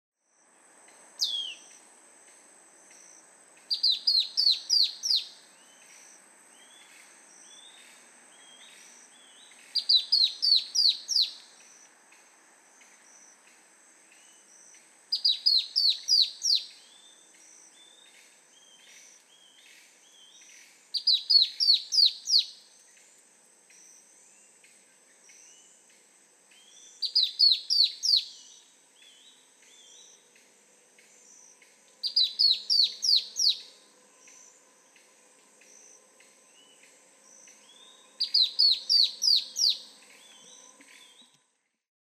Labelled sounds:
Black-throated Antbird (Myrmophylax atrothorax)
- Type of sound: song
- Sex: male
- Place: Manacapuru, Amazonas, Brazil
- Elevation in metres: 30
- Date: 2014-07-18 10:00